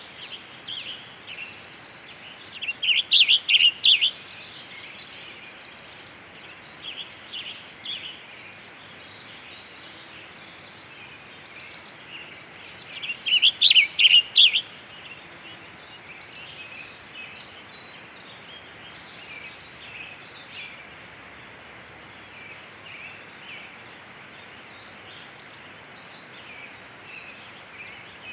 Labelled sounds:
Western Tanager (Piranga ludoviciana)
- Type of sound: song